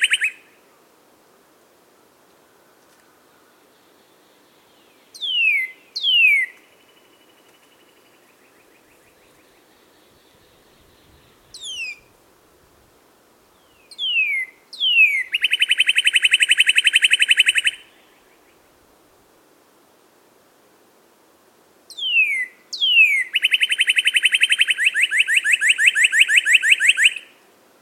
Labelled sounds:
Northern Cardinal (Cardinalis cardinalis)
- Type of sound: song